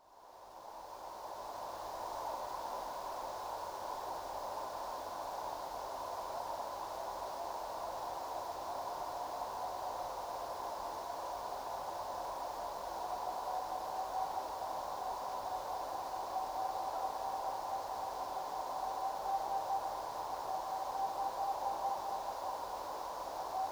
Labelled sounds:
Boreal Owl (Aegolius funereus)
- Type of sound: song
- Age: adult
- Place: Straumsbukta SNI, Norway
- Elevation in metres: 10
- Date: 2023-01-16 03:00
- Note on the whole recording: OVERNIGHT RECORDING